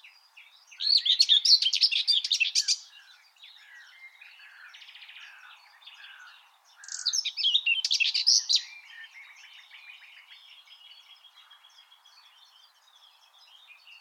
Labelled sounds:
Common Whitethroat (Curruca communis)
- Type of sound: song